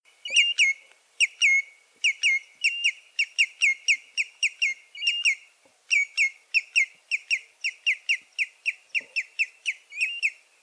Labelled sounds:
Common Greenshank (Tringa nebularia)
- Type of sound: alarm call
- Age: adult
- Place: Lierne, Trøndelag, Norway
- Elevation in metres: 550
- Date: 2019-07-04 16:30